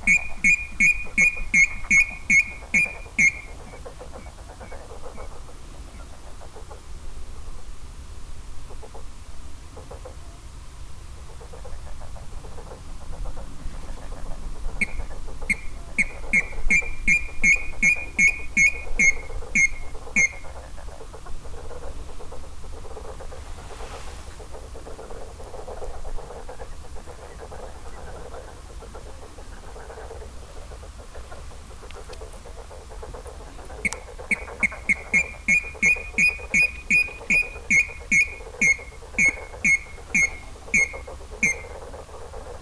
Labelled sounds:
Brown-cheeked Rail (Rallus indicus)
- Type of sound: song